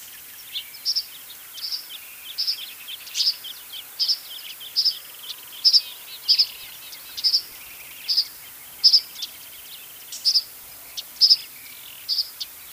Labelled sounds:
Tree Swallow (Tachycineta bicolor)
- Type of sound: flight call